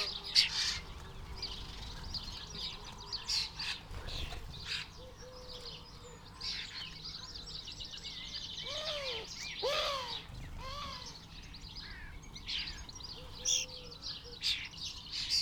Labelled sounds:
Common Starling (Sturnus vulgaris)